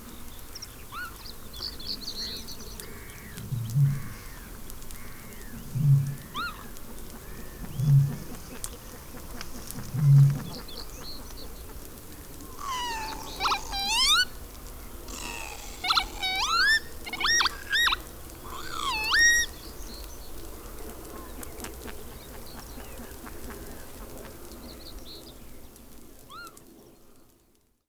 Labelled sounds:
Northern Lapwing (Vanellus vanellus)